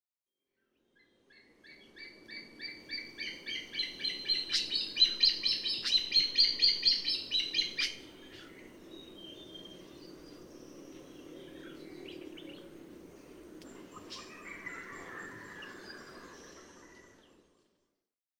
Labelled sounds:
African Pied Hornbill (Lophoceros fasciatus)
- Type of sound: call
- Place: Abuko Nature Reserve, Gambia
- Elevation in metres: 10
- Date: 2018-06-19 11:30